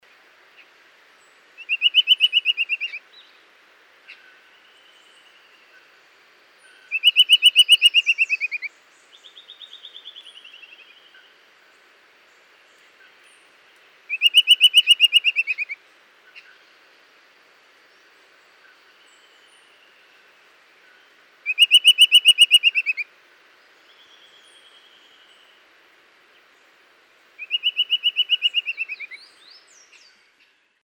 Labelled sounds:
Rufous-backed Antvireo (Dysithamnus xanthopterus)
- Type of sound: duet, song
- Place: Serra da Bocaina. Casa da Bocaina, Brazil
- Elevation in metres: 1350
- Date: 2005-01-23 08:19
- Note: Edge of humid montane forest. After playback. In foreground song by male and faint calls by female. Song in background by a third bird, probably a female